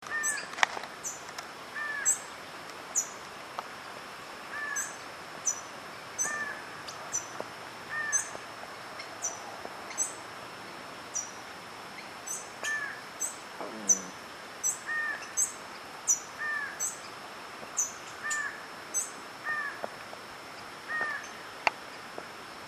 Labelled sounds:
Grey-throated Warbling Finch (Microspingus cabanisi)
- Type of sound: song
- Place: Palma Sola, Santa Catarina, Brazil
- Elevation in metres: 850
- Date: 2013-09-12 11:00